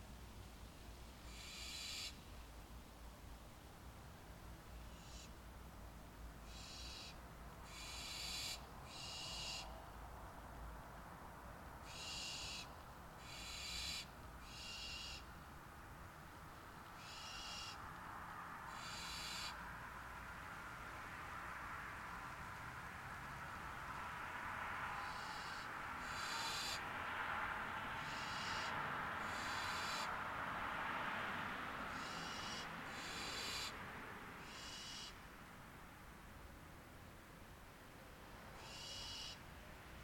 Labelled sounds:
Western Barn Owl (Tyto alba)